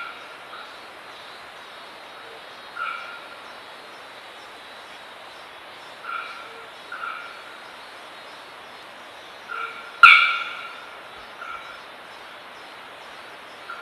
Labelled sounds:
Bearded Bellbird (Procnias averano)